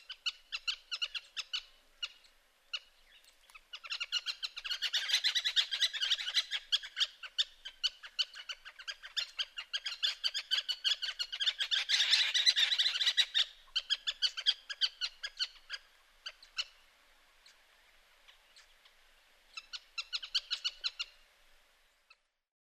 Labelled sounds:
Brown Babbler (Turdoides plebejus)